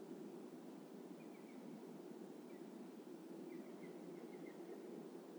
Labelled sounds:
European Green Woodpecker (Picus viridis)
- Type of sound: flight call
- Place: Bobingen / Schwettinger -in Bayern, Germany
- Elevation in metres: 516
- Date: 2018-11-19